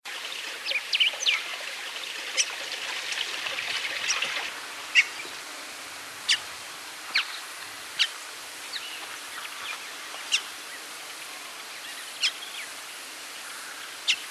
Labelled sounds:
Diuca Finch (Diuca diuca)
- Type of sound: call, subsong
- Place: Piedra Azul Alto, Puerto Montt, Llanquihue, Los Lagos, Chile
- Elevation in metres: 100
- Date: 2020-02-27 13:00
- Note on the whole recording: DCB 801-6